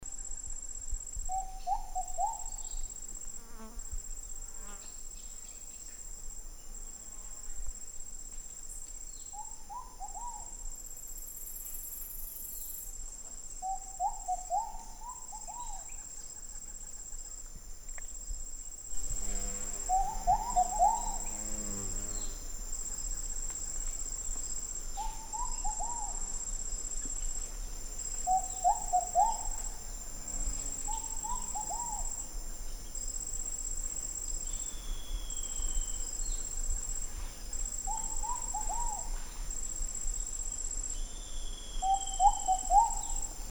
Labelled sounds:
Short-billed Pigeon (Patagioenas nigrirostris)
- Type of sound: call
- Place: El Chorogo, Puerto Armuelles, Chiriquí, Panama
- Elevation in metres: 300
- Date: 2010-02-15